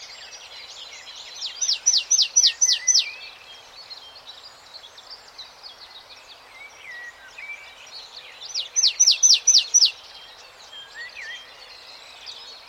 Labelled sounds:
Marsh Tit (Poecile palustris)
- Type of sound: song
- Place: Main-Kinzig-Kreis (near Flörsbachtal), Darmstadt, Hessen, Germany
- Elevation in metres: 280
- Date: 2015-05-17 05:30
- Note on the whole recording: wiederholt an der selben Stelle gesehen, freistehender kleiner Baum in lockerer Landschaft